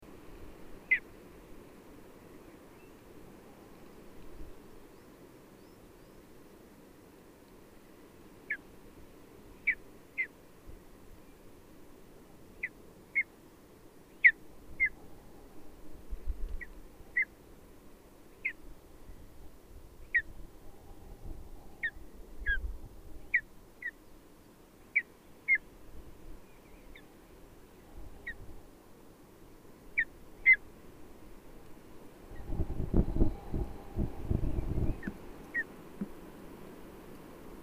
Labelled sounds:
Lesser Spotted Eagle (Clanga pomarina)
- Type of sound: call
- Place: Meadows near Ramata, Latvia
- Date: 2010-05-02 16:00
- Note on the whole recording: 500m away